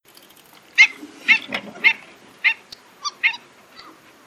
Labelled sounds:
White-backed Stilt (Himantopus melanurus)
- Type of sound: call
- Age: adult
- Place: Santa Rita do Novo Destino, Goiás, Chácara Jayrson, Brazil
- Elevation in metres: 500
- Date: 2021-09-08 7:03